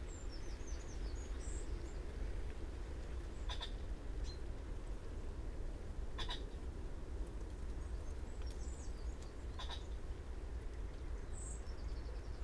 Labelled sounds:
Common Pheasant (Phasianus colchicus)
- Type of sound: call